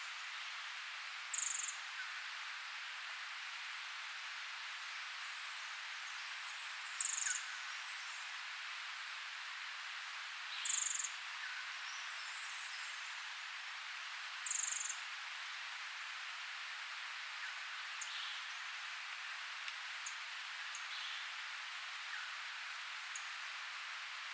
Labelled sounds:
Green Twinspot (Mandingoa nitidula)
- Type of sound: call
- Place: Hogsback, Amatole, Eastern Cape, South Africa
- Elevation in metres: 1200
- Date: 2017-10-21 09:30
- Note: Two birds heard calling from a tall pine plantation with natural forest and a stream across the road in Spring. The first part of this recording has the typical trill (4 times) and the second part has the extremely soft contact 'chip' call, also 4 times